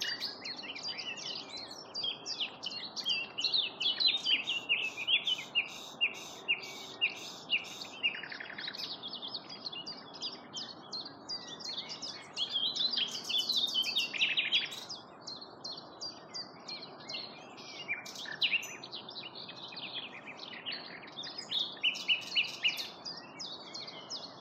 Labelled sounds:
Common Nightingale (Luscinia megarhynchos)
- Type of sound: song